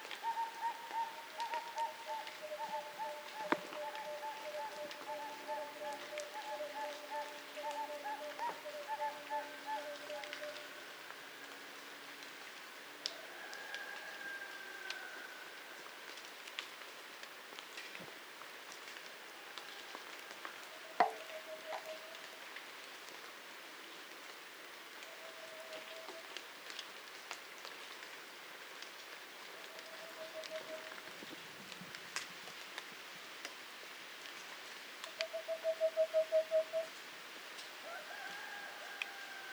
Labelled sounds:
Whiskered Screech Owl (Megascops trichopsis)